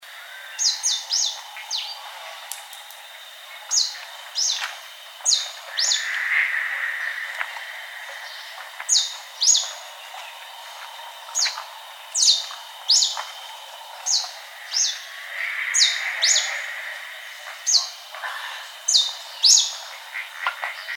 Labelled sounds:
Santa Marta Brushfinch (Atlapetes melanocephalus)
- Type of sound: song
- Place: RNA El Dorado, Sierra de Santa Marta, Magdalena, Colombia
- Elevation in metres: 1950
- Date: 2007-02-10 05:53